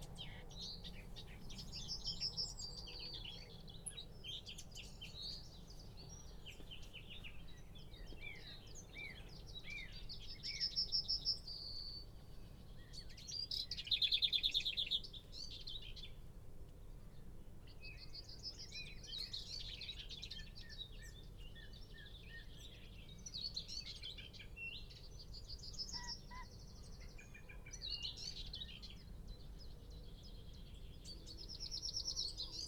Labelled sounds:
Lesser Whitethroat (Curruca curruca)